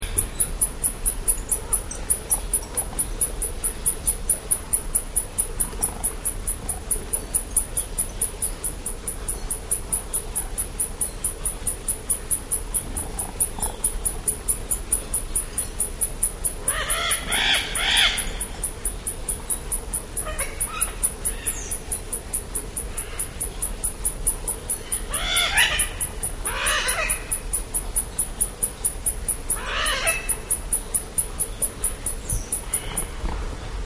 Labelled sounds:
Speckled Hummingbird (Adelomyia melanogenys)
- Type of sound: song
- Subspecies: inornata
- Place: Chillaguatas, Tariquia, Tarija, Bolivia
- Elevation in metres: 1200
- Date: 1992-10-07 16:30